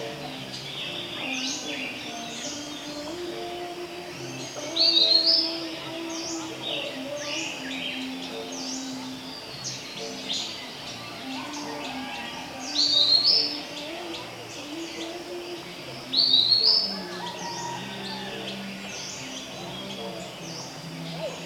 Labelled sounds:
Grey-headed Canary-flycatcher (Culicicapa ceylonensis)
- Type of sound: song